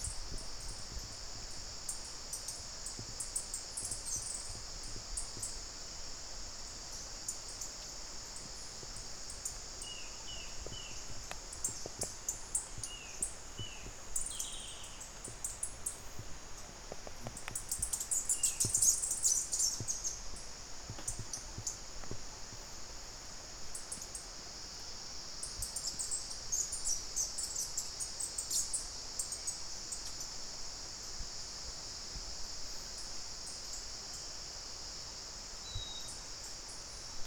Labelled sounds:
Three-striped Warbler (Basileuterus tristriatus)